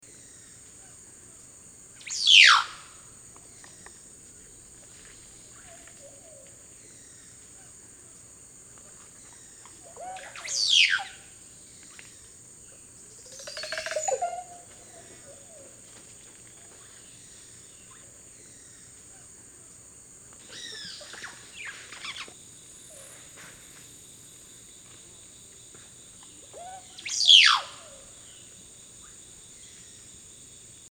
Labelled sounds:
Casqued Oropendola (Cacicus oseryi)
- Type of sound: song
- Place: Yasuní Research Station, Parque Nacional Yasuní, Orellana, Ecuador
- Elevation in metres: 250
- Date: 2010-08-23 16:40